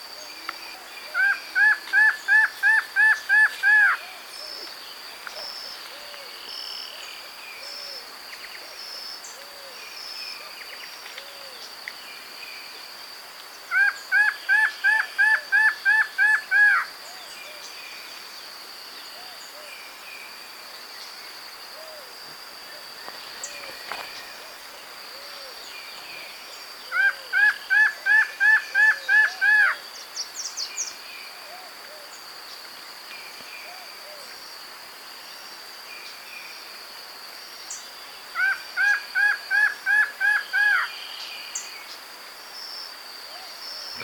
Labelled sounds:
Upland Antshrike (Thamnophilus aroyae)
- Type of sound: song